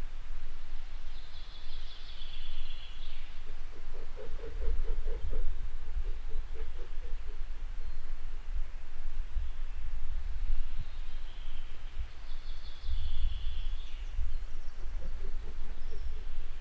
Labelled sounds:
Northern Raven (Corvus corax)
- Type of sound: call